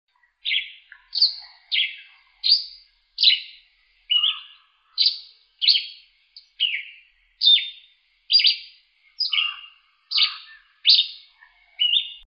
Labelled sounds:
Yellow-green Vireo (Vireo flavoviridis)
- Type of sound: song
- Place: Villaldama, Nuevo León, Mexico
- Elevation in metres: 1230
- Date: 2004-06-13 17:00